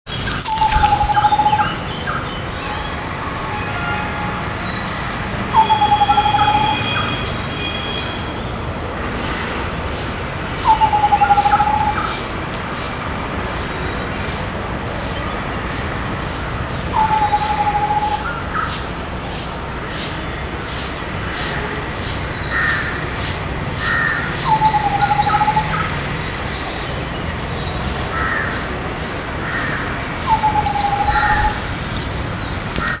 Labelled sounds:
Indian Scimitar Babbler (Pomatorhinus horsfieldii)
- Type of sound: call
- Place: Munnar, Kerala, India
- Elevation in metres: 1500
- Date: 2012-12-10 09:30